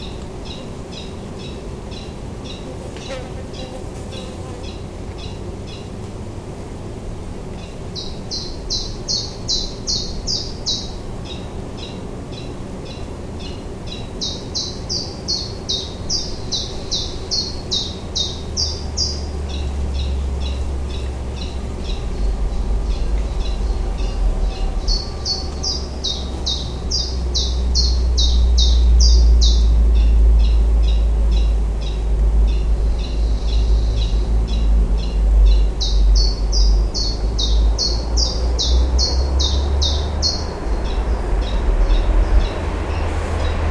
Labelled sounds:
Common Chiffchaff (Phylloscopus collybita)
- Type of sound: song